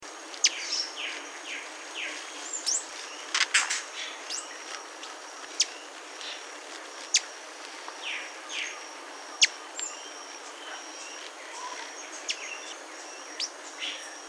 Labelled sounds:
Black-throated Mango (Anthracothorax nigricollis)
- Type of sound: call
- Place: Cristalino Jungle Lodge, MT, Brazil
- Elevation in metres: 250
- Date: 2009-09-12 16:00